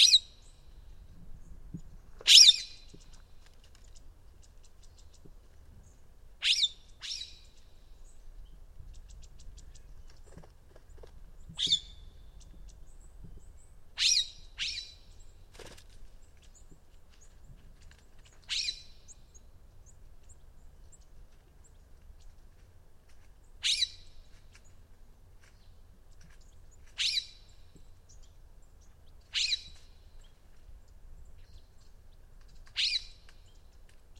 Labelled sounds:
Woodhouse's Scrub Jay (Aphelocoma woodhouseii)
- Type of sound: call